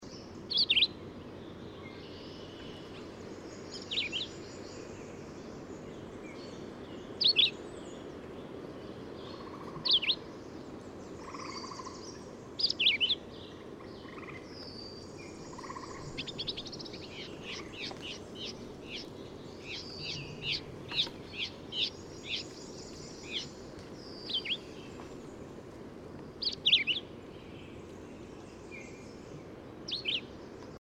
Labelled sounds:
Philadelphia Vireo (Vireo philadelphicus)
- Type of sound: call, drumming, song
- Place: Rondeau, ON, Canada
- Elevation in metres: 180
- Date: 2019-05-15 13:30